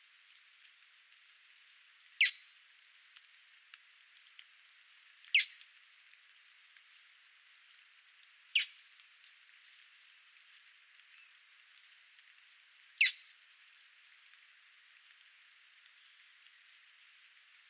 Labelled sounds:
Ash-colored Tapaculo (Myornis senilis)
- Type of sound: call